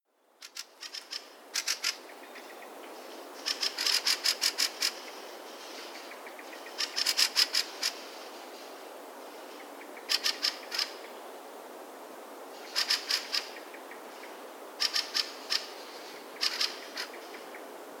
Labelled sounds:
Fieldfare (Turdus pilaris)
- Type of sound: call
- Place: Ruotila, Kouvola, Kymenlaakso, Finland
- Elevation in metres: 40
- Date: 2017-05-12 21:55